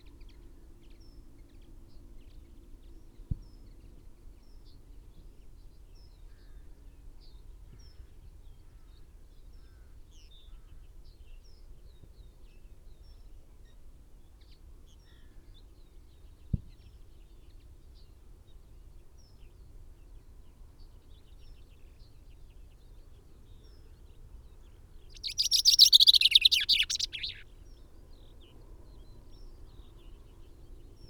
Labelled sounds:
Common Chaffinch (Fringilla coelebs)
- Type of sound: song